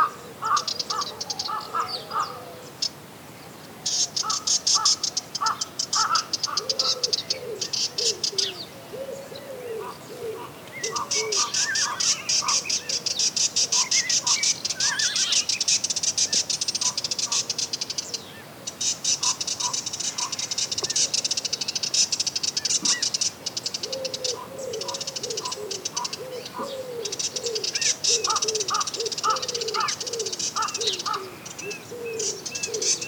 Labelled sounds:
Northern Raven (Corvus corax)